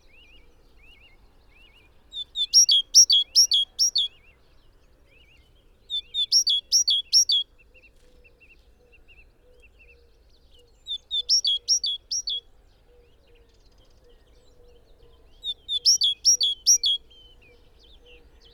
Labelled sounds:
Great Tit (Parus major)
- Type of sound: call